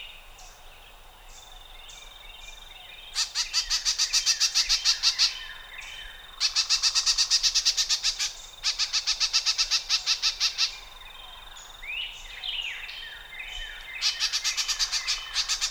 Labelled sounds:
White-eyed Vireo (Vireo griseus)
- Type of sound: alarm call